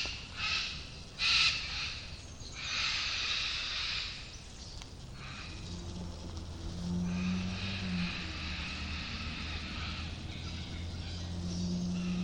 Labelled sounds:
Chestnut-fronted Macaw (Ara severus)